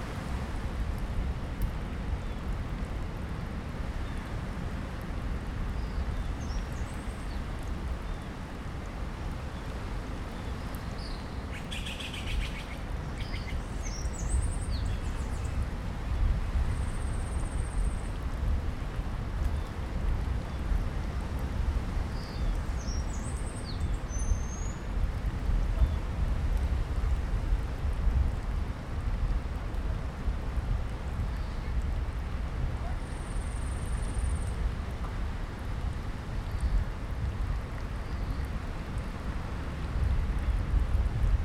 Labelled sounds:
Yellow-faced Grassquit (Tiaris olivaceus)
- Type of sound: song